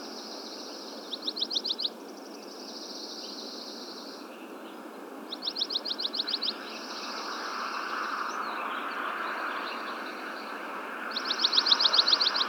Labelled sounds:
Dark-eyed Junco (Junco hyemalis)
- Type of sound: song